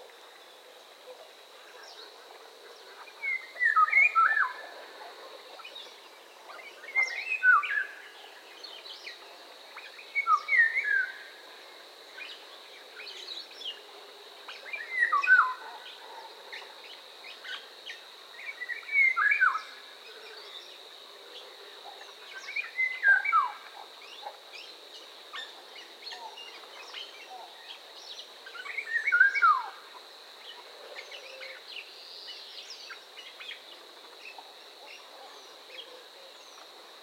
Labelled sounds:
Eurasian Golden Oriole (Oriolus oriolus)
- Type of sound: song